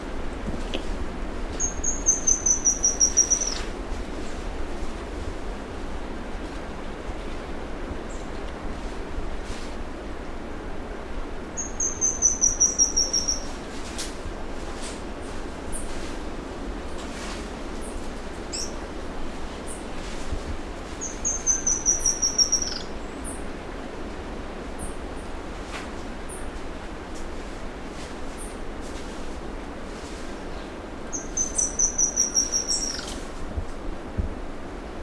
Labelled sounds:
Tepui Spinetail (Cranioleuca demissa)
- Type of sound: song
- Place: Caracaraí, Roraima, Brazil
- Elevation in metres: 1000
- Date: 2016-02-02 07:00